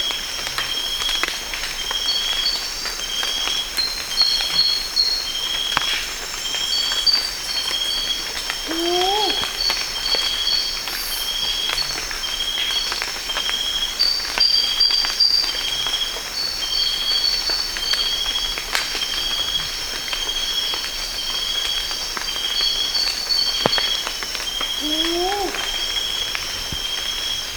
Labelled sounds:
Mottled Owl (Strix virgata)